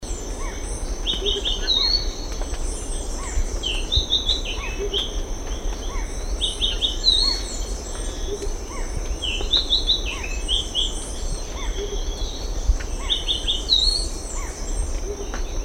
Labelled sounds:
Orange-bellied Euphonia (Euphonia xanthogaster)
- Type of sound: song
- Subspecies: chocoensis
- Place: Pichincha: Reserva Mashpi Shungo, Ecuador
- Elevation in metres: 525
- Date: 2023-10-25 05:43
- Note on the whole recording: Edge of wet forest